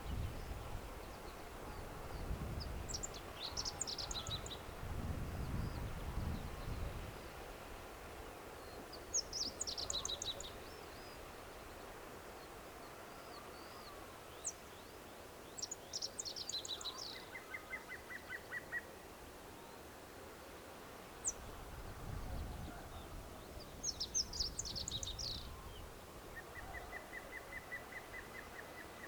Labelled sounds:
Rock Bunting (Emberiza cia)
- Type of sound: song